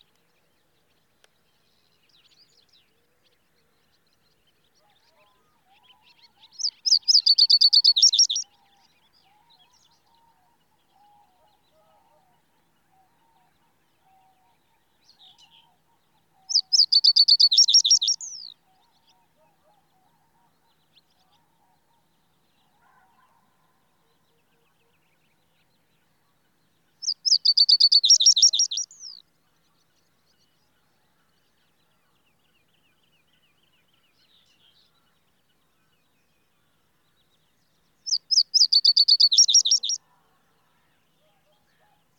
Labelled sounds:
Common Reed Bunting (Emberiza schoeniclus)
- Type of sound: song